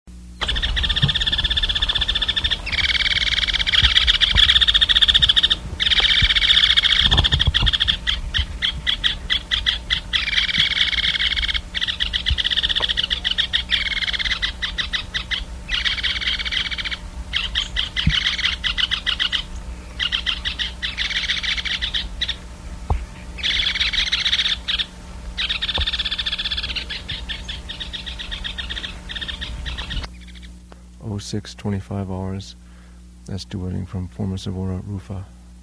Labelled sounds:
Rusty-backed Antwren (Formicivora rufa)
- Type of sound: duet, song
- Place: Agua Fria Road, Chapada dos Guimaraes, MT, Brazil
- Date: 2002-06-09 6:25